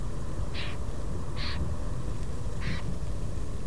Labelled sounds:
Common Snipe (Gallinago gallinago)
- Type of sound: flight call, nocturnal flight call
- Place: Great Britain (near Hunmanby), North Yorkshire, England, United Kingdom
- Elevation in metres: 60
- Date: 2021-04-27 03:51